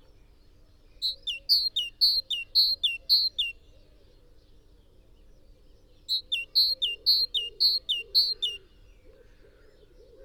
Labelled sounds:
Great Tit (Parus major)
- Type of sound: call